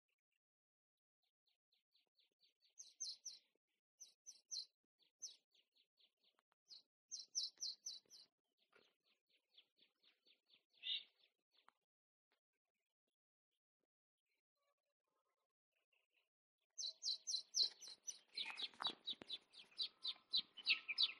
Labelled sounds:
Baya Weaver (Ploceus philippinus)